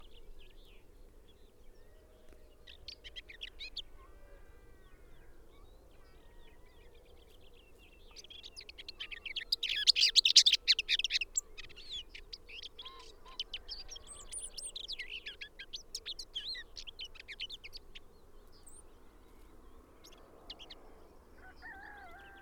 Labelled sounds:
Lesser Whitethroat (Curruca curruca)
- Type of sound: song
- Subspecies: curruca
- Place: Ryedale District, (near West Lutton), North Yorkshire, England, United Kingdom
- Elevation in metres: 100
- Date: 2019-04-21 07:14